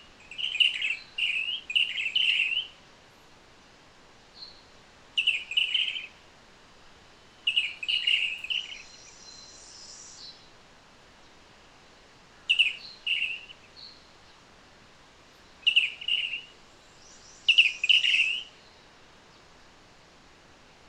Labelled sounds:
Black-and-yellow Grosbeak (Mycerobas icterioides)